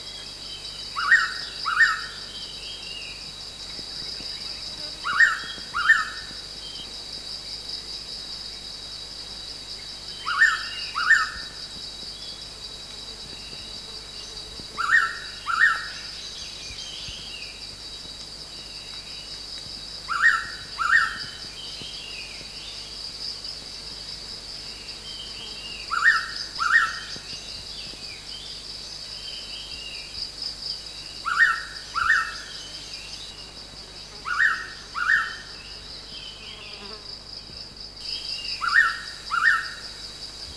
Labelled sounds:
Blue-winged Pitta (Pitta moluccensis)
- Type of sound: song
- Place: Khao Nor Chu Chi, Krabi, Thailand
- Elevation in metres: 70
- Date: 1988-04-24 08:40